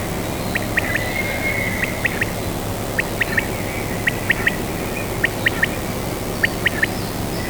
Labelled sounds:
Common Quail (Coturnix coturnix)
- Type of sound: nocturnal flight call
- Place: Massena (near Villeneuve-d'Ascq), Nord, Hauts-de-France, France
- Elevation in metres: 30
- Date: 2022-05-23 04:35